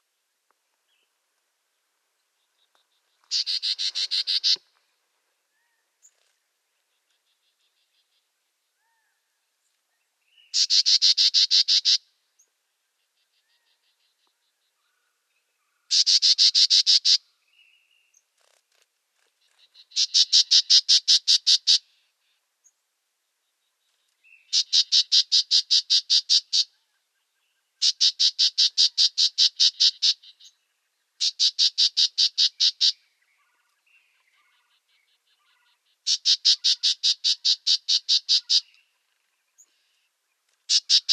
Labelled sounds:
Black-tailed Gnatcatcher (Polioptila melanura)